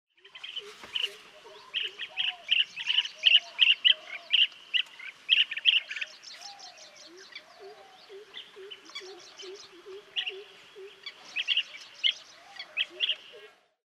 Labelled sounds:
Blue-tailed Bee-eater (Merops philippinus)